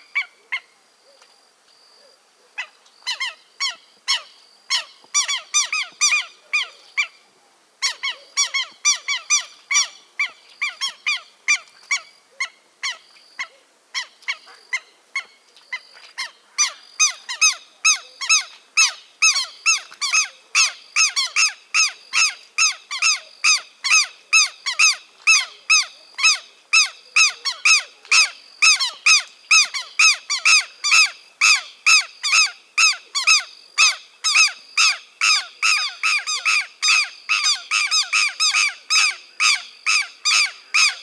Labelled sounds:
Southern Lapwing (Vanellus chilensis)
- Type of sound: call